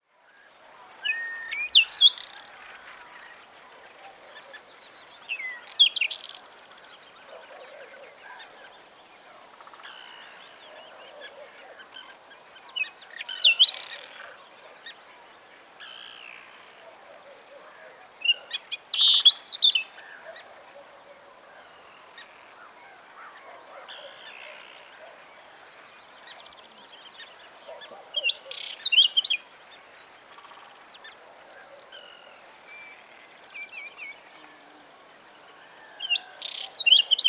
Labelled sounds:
Whinchat (Saxicola rubetra)
- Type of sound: song
- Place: Säräisniemi, Vaala, Kainuu, Finland
- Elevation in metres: 130
- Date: 2022-05-24 04:45